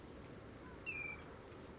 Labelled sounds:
Common Redshank (Tringa totanus)
- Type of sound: flight call
- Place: Gmina Rydzyna (near Dąbcze), leszczyński, Wielkopolskie, Poland
- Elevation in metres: 90
- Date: 2020-08-14 17:40